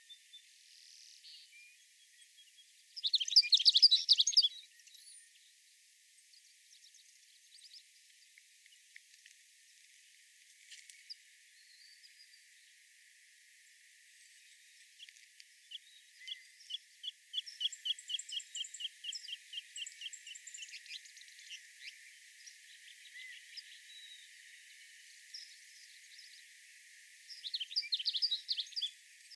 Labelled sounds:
Bell's Sparrow (Artemisiospiza belli)